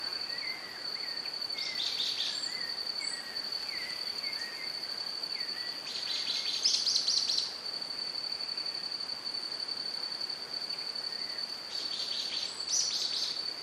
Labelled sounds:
Black-billed Scythebill (Campylorhamphus falcularius)
- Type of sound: song
- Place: Irani, Santa Catarina, Brazil
- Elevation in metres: 1000
- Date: 2014-01-19 10:00